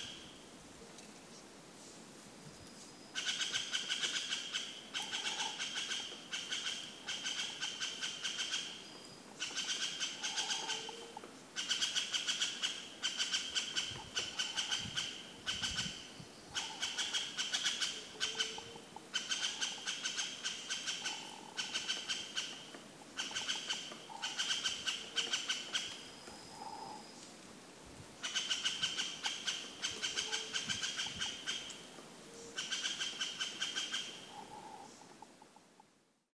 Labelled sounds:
White-tailed Jay (Cyanocorax mystacalis)
- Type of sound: alarm call